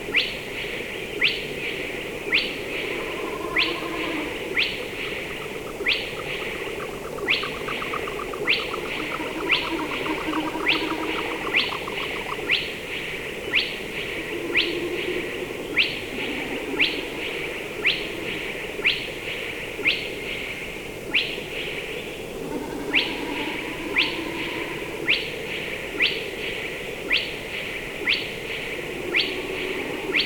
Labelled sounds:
Spotted Crake (Porzana porzana)
- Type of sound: song
- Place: Vallentuna Municipality, Stockholms län, Sweden
- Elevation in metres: 40
- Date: 2018-04-23 03:38